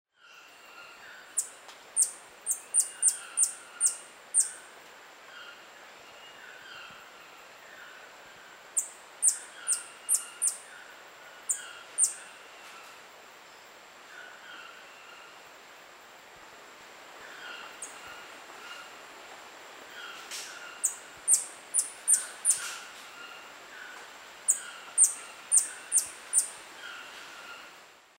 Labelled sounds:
Purple-chested Hummingbird (Polyerata rosenbergi)
- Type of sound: song
- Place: Rio Silanche, Pedro Vicente Maldonado, Pichincha, Ecuador
- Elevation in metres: 480
- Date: 2008-07-18 13:05
- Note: Given by a bird perched in the understory of old forest